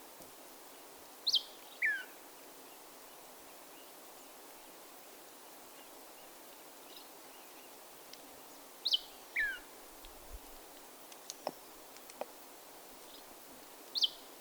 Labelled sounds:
Long-billed Wren (Cantorchilus longirostris)